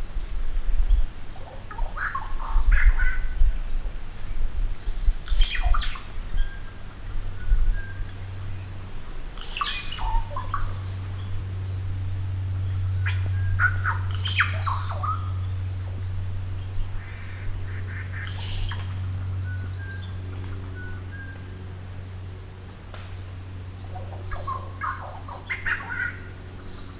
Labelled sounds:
Yellow-rumped Cacique (Cacicus cela)
- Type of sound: song